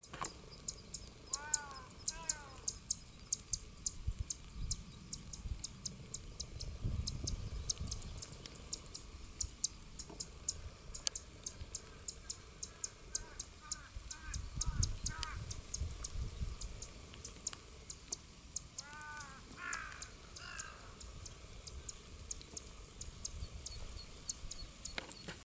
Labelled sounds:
Zitting Cisticola (Cisticola juncidis)
- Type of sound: song
- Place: Mine, Yamaguchi Prefecture, Japan
- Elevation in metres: 320
- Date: 2018-05-08 13:30
- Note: Bird was frantically flying around not seen (or maybe a black silhouet). I remember the sound from Spain but not entirely sure it is correct. Beautiful rugged area with tall grasses and low vegetation and the occasional shrub. It's not really at altitude although it looks that way. Unfortunately we didn't have one sunny day there. i was hoping for some special butterflies maybe but none were seen